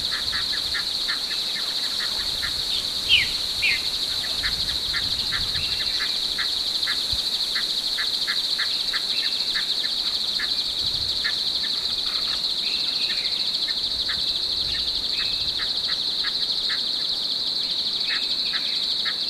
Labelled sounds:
Tanzanian Illadopsis (Illadopsis distans)